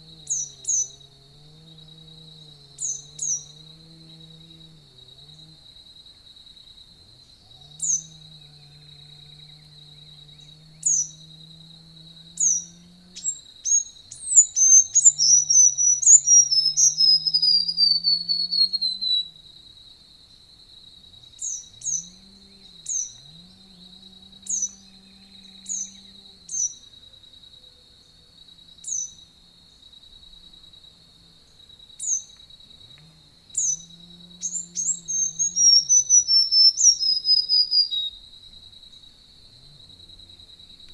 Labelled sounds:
White-rimmed Warbler (Myiothlypis leucoblephara)
- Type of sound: song